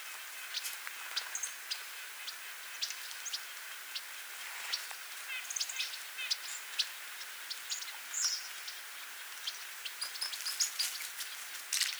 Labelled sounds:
Dark-eyed Junco (Junco hyemalis)